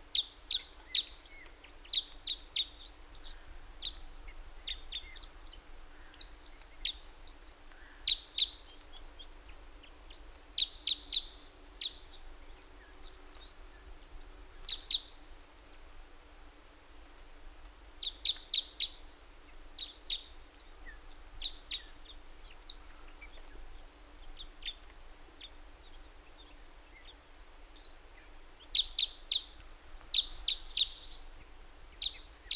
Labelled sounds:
Red Crossbill (Loxia curvirostra)